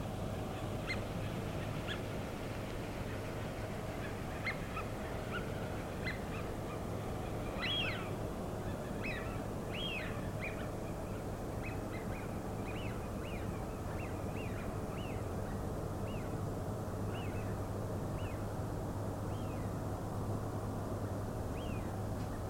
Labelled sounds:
Eurasian Wigeon (Mareca penelope)
- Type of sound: nocturnal flight call
- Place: Mouroux, Seine-et-Marne, Île-de-France, France
- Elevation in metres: 140
- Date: 2022-03-09 01:00